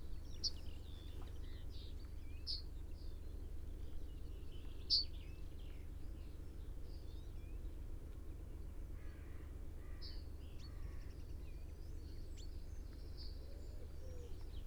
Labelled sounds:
Yellowhammer (Emberiza citrinella)
- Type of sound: call
- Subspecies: citrinella
- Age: adult
- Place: Ryedale District (near West Lutton), North Yorkshire, England, United Kingdom
- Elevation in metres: 90
- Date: 2022-03-19 08:00